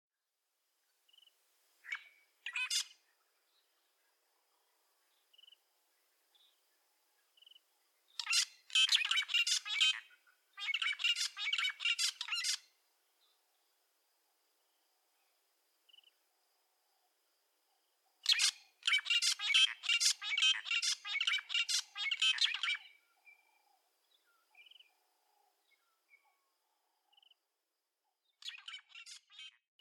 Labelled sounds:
Fork-tailed Drongo (Dicrurus adsimilis)
- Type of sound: call
- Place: Pomfret, Bophirima, North West, South Africa
- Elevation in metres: 1100
- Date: 2022-04-12 06:00